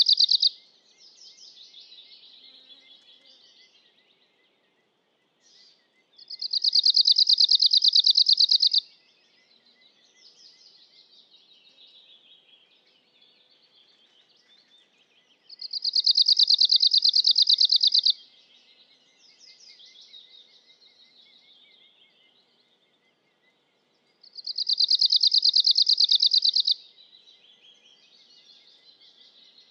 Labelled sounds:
Arctic Warbler (Phylloscopus borealis)
- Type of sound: song